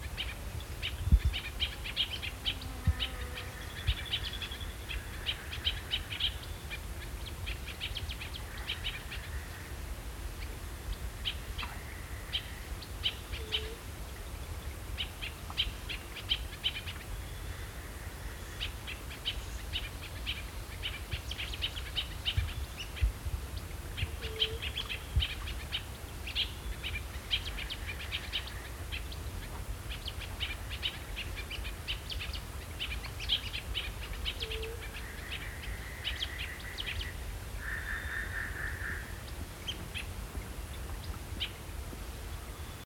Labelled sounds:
Blue-naped Chlorophonia (Chlorophonia cyanea)